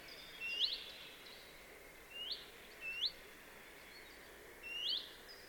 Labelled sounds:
Willow Warbler (Phylloscopus trochilus)
- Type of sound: call
- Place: Hensies, Hainaut, Wallonie, Belgium
- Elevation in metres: 20
- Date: 2020-05-31 21:30